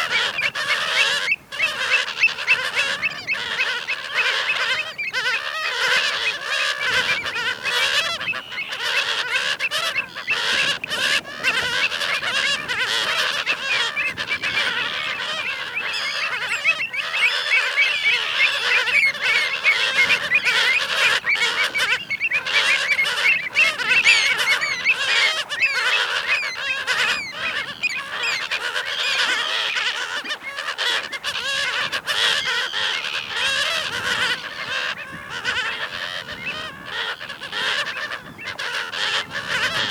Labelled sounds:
Slender-billed Gull (Chroicocephalus genei)